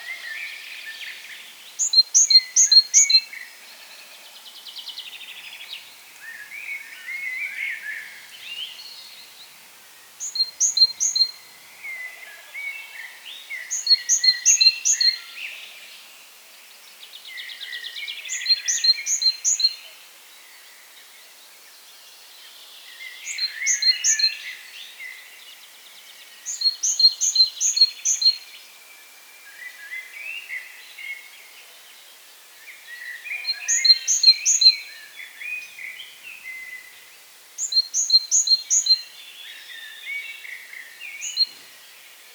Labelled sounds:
Great Tit (Parus major)
- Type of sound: call
- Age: adult
- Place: Paslières, Puy-de-Dôme, Auvergne-Rhône-Alpes, France
- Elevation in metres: 400
- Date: 2021-04-30 19:30
- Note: Bird calling from the top of a tree. Equipment: Sennheiser ME67/K6 + Olympus LS-12 Distance: 5m Edits: -6dB HPF at 3500Hz